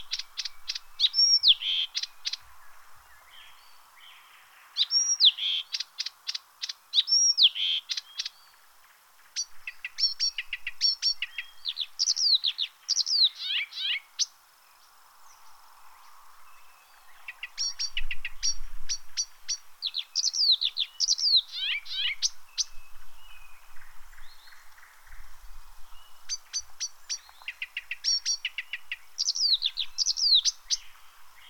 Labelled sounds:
Blyth's Reed Warbler (Acrocephalus dumetorum)